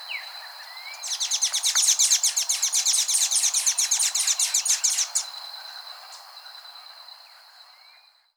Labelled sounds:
Buff-bellied Tanager (Thlypopsis inornata)
- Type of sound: song
- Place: Valera (near Cocachimba), Provincia de Bongará, Amazonas, Peru
- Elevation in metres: 1800
- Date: 2023-10-27 07:00